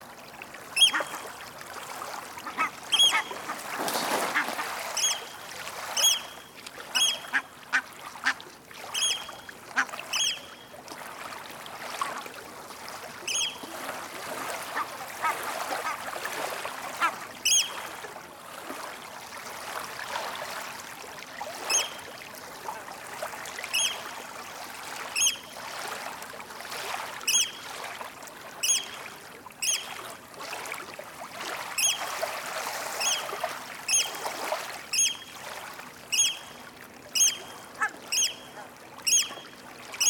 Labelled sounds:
Eurasian Oystercatcher (Haematopus ostralegus)
- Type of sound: call
- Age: adult
- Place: Nyköping--Krokodilkärret, Sweden
- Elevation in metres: 0
- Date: 2023-06-27
- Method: in the hand
- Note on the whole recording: Había un pequeño grupo de la especie pero extrañamente sólo este individuo no paraba de emitir reclamos. Paseo fluvial en un río cerca de su desembocadura en el Báltico. Las orillas tienen arbolado, praderitas y cañas ya pegadas a la zona acuática